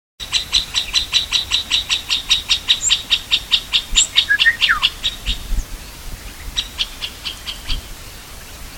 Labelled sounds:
Middle Spotted Woodpecker (Dendrocoptes medius)
- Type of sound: call
- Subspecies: medius
- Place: Dabravata, Strelcha, Pazardzhik Province, Bulgaria
- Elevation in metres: 480
- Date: 2015-04-10 18:27